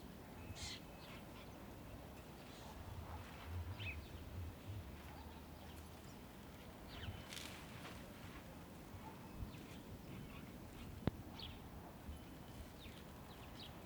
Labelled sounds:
House Sparrow (Passer domesticus)
- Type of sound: call